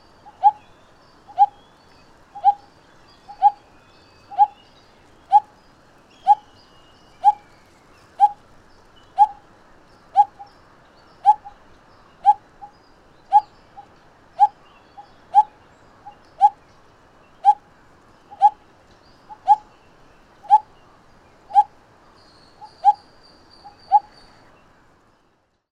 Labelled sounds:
Coppersmith Barbet (Psilopogon haemacephalus)
- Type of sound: song